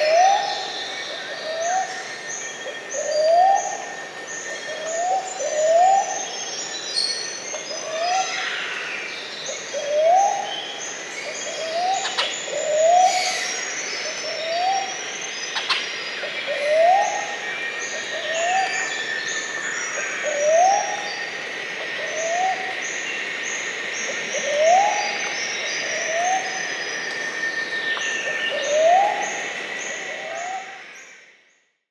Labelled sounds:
Brown Cuckoo-Dove (Macropygia phasianella)
- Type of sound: song